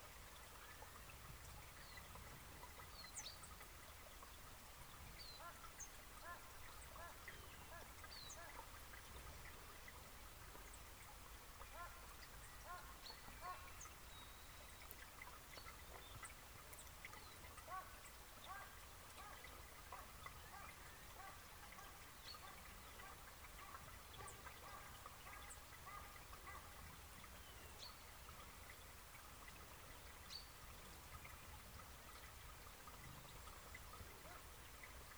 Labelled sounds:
Spanish Imperial Eagle (Aquila adalberti)